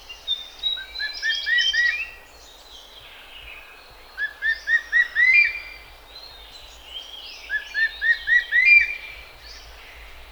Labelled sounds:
Changeable Hawk-Eagle (Nisaetus cirrhatus)
- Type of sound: call
- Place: Corbett NP - Bharatpur - Shivpuri, India
- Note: Location not certain. Made during a trip visiting these places. ID by Peter Boesman